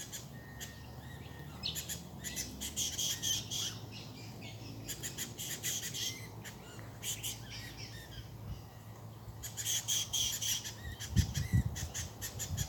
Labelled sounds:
Brown Honeyeater (Lichmera indistincta)
- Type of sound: call